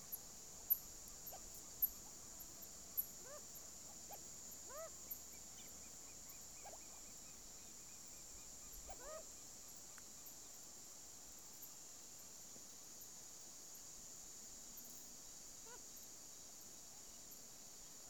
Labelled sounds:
South American Painted-snipe (Nycticryphes semicollaris)